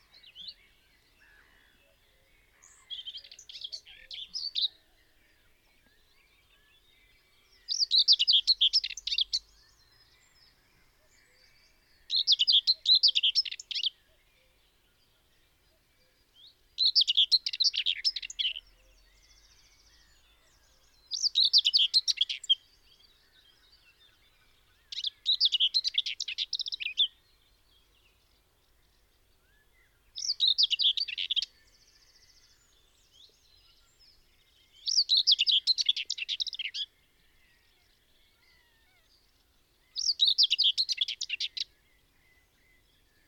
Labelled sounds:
Common Whitethroat (Curruca communis)
- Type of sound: song
- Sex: male
- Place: Bernissart, Hainaut, Wallonie, Belgium
- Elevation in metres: 20
- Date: 2020-04-19 09:00
- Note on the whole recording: Bird at 15 meters. HP Filter 750Hz, -6dB. Teling Pro 5 + H5